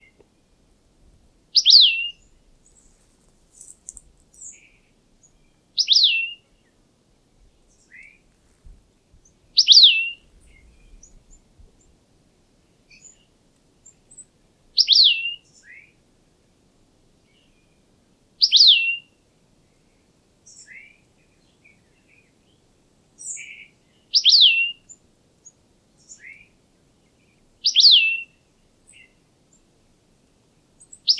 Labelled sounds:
Cuban Vireo (Vireo gundlachii)
- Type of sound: song
- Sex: male
- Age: adult
- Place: Quiñones, Rafael Freyre, Holguín, Cuba
- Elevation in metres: 60
- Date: 2021-05-01 09:22
- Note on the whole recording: calling in a bushes of xeromorphic tickets over serpentine rock